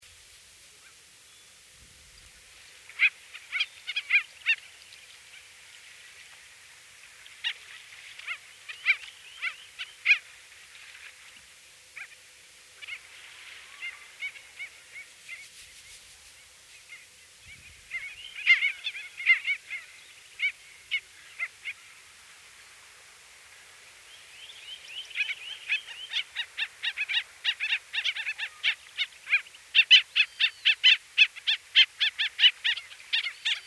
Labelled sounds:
White-backed Stilt (Himantopus melanurus)
- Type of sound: alarm call
- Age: adult
- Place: APA da Lagoa de Itaipu, Niterói, RJ, Brazil
- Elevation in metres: 2
- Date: 2020-07-24 10:05